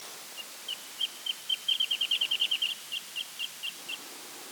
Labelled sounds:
Wrentit (Chamaea fasciata)
- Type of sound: song
- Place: Camp Pendleton North, San Diego County, California, United States
- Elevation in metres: 100
- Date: 2016-03-15 09:30
- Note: High pass filter (2000Hz, 6dB rolloff). Amplified (30dB). 2 birds heard in recording